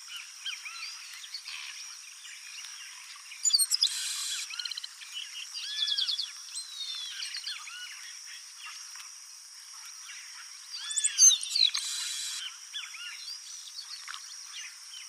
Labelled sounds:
Chestnut-capped Blackbird (Chrysomus ruficapillus)
- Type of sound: song